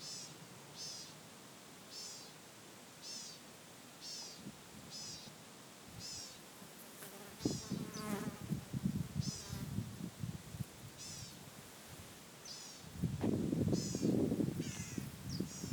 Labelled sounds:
Black-capped Gnatcatcher (Polioptila nigriceps)
- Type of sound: call